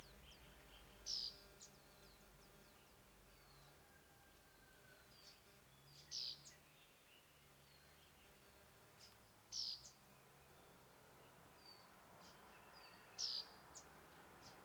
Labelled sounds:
Graceful Prinia (Prinia gracilis)
- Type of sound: call
- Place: الصفح, Al Mandaq, Al Bahah Province, Saudi Arabia
- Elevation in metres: 2100
- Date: 2021-09-24 07:00